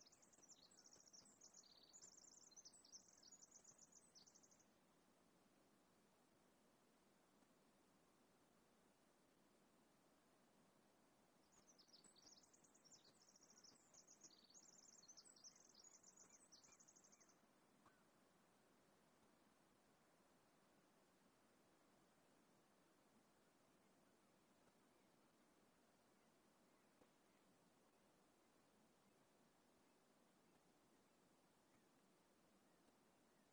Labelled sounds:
Pacific Wren (Troglodytes pacificus)
- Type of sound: song